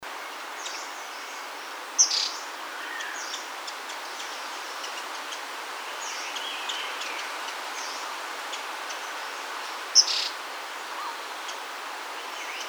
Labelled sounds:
Black-crowned Fulvetta (Schoeniparus klossi)
- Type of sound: call
- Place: Mt Bidoup peak, Vietnam
- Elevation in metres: 2300
- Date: 2014-03-06 07:13